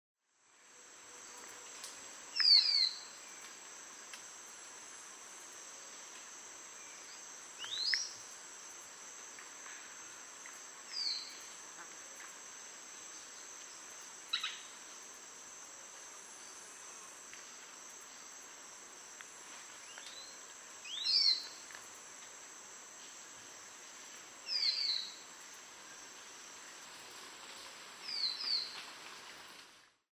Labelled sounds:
Wire-tailed Manakin (Pipra filicauda)
- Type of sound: call
- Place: Matraca trail, Inirida, Guainia, Colombia
- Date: 2021-11-20 16:30